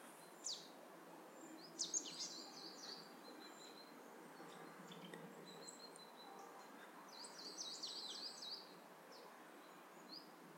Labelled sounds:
Marsh Tit (Poecile palustris)
- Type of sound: call
- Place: Bobingen / Schwettinger -in Bayern, Germany
- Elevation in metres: 516
- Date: 2018-10-02